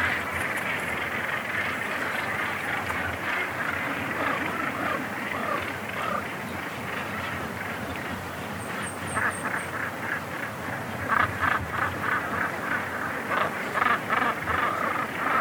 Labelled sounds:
Northern Gannet (Morus bassanus)
- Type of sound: call